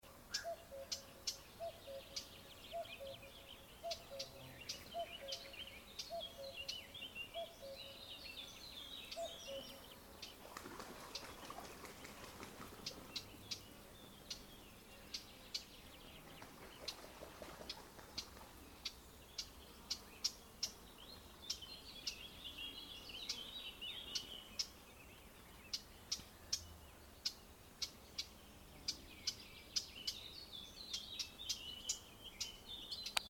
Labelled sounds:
Eastern Olivaceous Warbler (Iduna pallida)
- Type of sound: alarm call
- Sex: female
- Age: adult
- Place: Tiszaalpár, Tisza-Holtág, Hungary
- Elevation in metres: 80
- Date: 2023-06-15 10:00